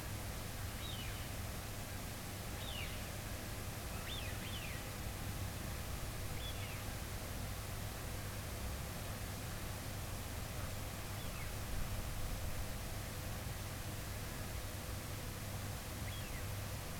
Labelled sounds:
Eurasian Wigeon (Mareca penelope)
- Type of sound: call, flight call, nocturnal flight call
- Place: Rochefort, Charente-Maritime, Nouvelle-Aquitaine, France
- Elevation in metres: 10
- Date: 2024-01-19 22:30